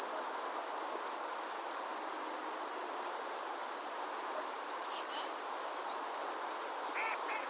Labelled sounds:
Little Bunting (Emberiza pusilla)
- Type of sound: flight call
- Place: Tessenderlo, Limburg, Vlaanderen, Belgium
- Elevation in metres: 30
- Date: 2016-11-11 10:50